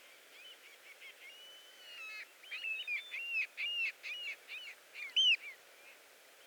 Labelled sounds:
Eurasian Oystercatcher (Haematopus ostralegus)
- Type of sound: call
- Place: Nordfriesland (near Sankt Peter-Ording), Schleswig-Holstein, Germany
- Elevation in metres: 0
- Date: 2023-08-23 20:00